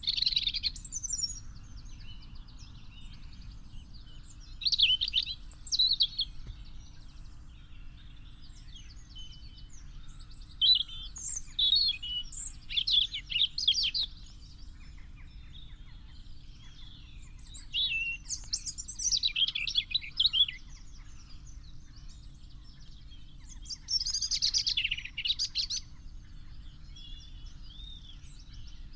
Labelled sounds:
European Robin (Erithacus rubecula)
- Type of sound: song